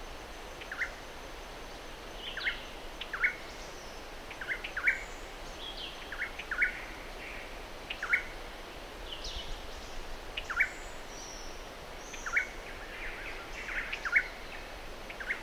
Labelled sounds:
Long-billed Wren (Cantorchilus longirostris)